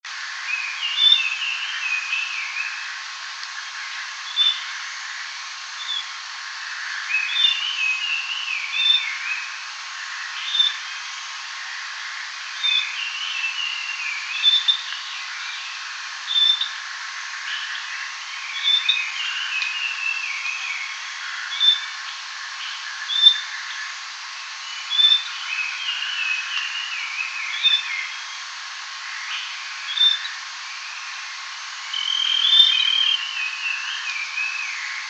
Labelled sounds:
Abyssinian Thrush (Turdus abyssinicus)
- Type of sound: song
- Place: Nyumbanitu, Udzungwa Mts, Iringa Region, Tanzania
- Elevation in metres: 1720
- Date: 1992-03-22 06:17
- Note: African Goshawk - call - a display call done mostly in early morning - often the first species to be heard